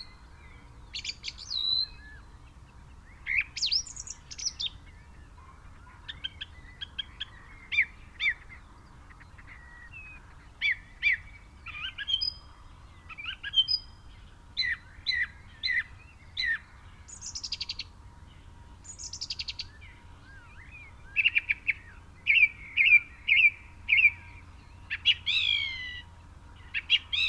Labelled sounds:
Song Thrush (Turdus philomelos)
- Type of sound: song